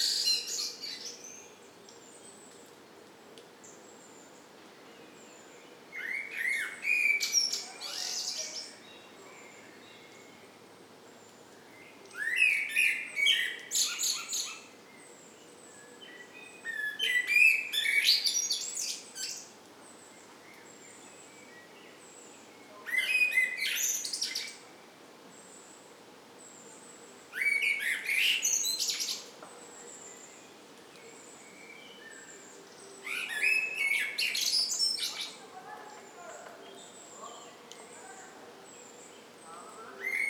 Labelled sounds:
Common Blackbird (Turdus merula)
- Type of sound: song